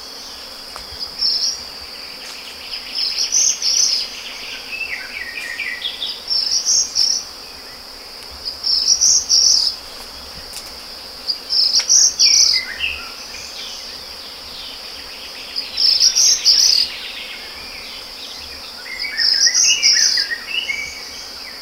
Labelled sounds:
Mountain Robin-Chat (Cossypha isabellae)
- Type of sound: song